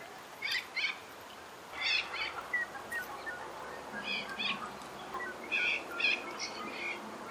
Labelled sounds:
Red-shouldered Macaw (Diopsittaca nobilis)
- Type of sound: song
- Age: adult
- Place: Cristianópolis, Fazenda Marco Polo - Goiás, Brazil
- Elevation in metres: 800
- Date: 2022-07-10 7:20